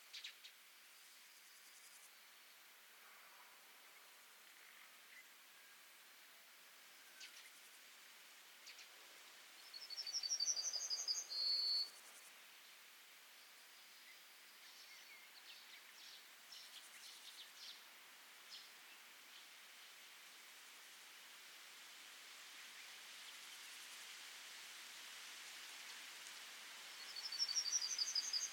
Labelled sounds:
Yellowhammer (Emberiza citrinella)
- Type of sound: song